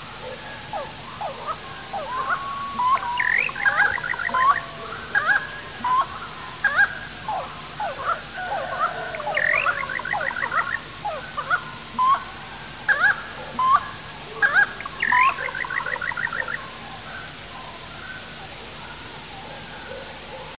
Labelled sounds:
Grey-cowled Wood Rail (Aramides cajaneus)
- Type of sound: duet